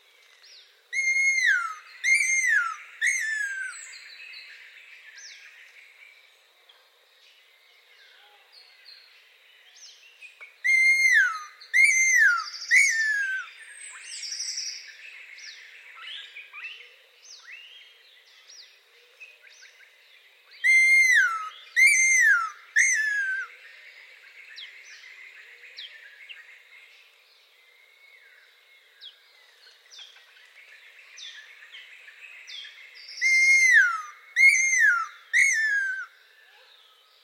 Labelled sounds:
Cuckoo Roller (Leptosomus discolor)
- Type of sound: song
- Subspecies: gracilis
- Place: Oichili, Ngazidja, Comoros
- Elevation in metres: 1900
- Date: 2017-10-10 08:00